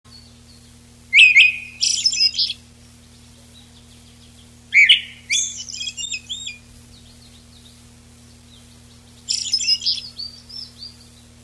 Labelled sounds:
Eyebrowed Thrush (Turdus obscurus)
- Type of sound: song
- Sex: male
- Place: Irkutsky District, Irkutskaya oblast', Russian Federation
- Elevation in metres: 600
- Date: 1991-06-19 19:30